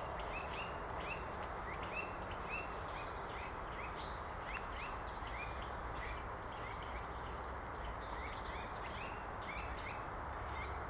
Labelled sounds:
Eurasian Nuthatch (Sitta europaea)